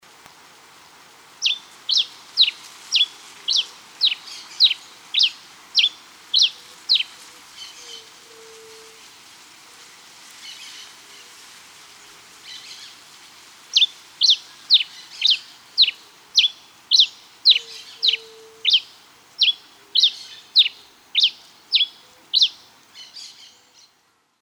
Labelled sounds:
Red Pileated Finch (Coryphospingus cucullatus)
- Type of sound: song
- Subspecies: rubescens
- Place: Bonito, MS. Serra da Bodoquena, Brazil
- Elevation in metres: 315
- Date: 2000-01-13 07:37